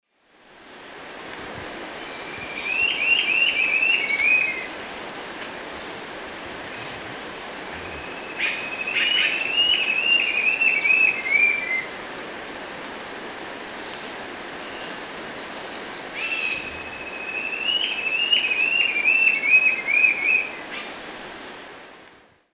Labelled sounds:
Brown-billed Scythebill (Campylorhamphus pusillus)
- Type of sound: song
- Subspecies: pusillus
- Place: Napo: 'Cabañas San Isidro', 1-2 km SW Cosanga, Ecuador
- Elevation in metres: 2050
- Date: 1997-01-23